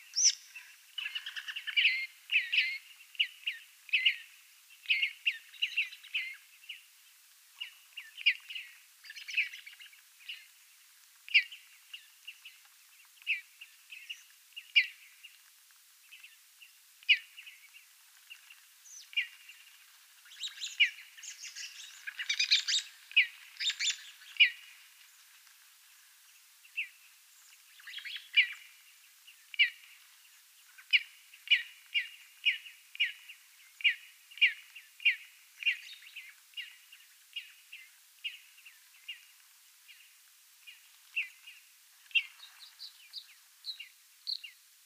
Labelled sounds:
Western Bluebird (Sialia mexicana)
- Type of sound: call